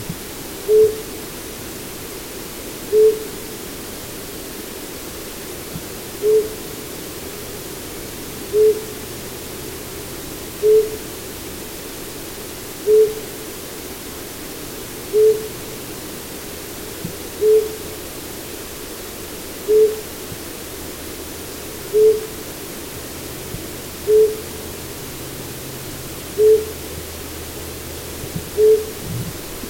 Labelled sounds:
Flammulated Owl (Psiloscops flammeolus)
- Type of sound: call